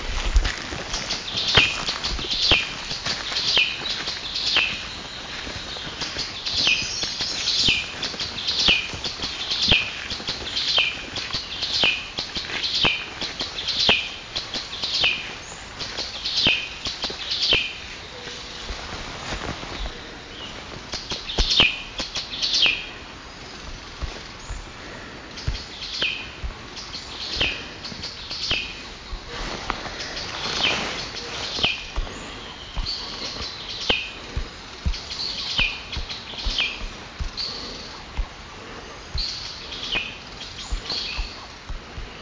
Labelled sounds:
Red-tailed Vanga (Calicalicus madagascariensis)
- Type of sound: call
- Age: adult
- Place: Mantadia trail, Mantadia NP, Toamasina Prov., Madagascar
- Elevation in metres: 950
- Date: 2023-11-16 08:30
- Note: Not the usual disyllabic whistle